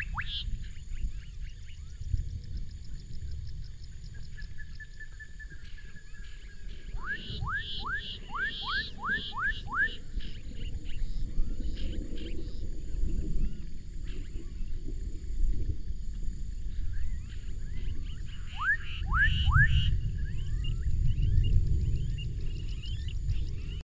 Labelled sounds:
Black-capped Donacobius (Donacobius atricapilla)